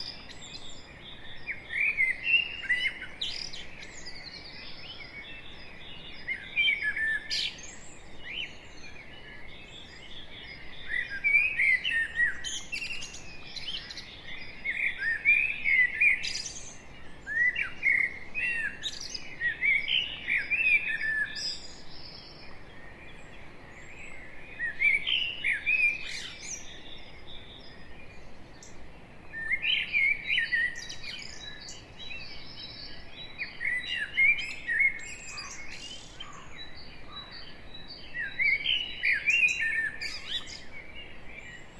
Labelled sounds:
Common Blackbird (Turdus merula)
- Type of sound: song